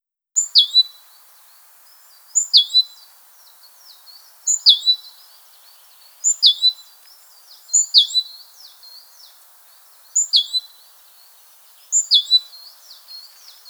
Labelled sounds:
Great Tit (Parus major)
- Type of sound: call, song
- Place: HhWald between Hagenheim and Thaining, Landsberg/Lech, Oberbayern, Bayern, Germany
- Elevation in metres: 700
- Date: 2023-02-21 08:52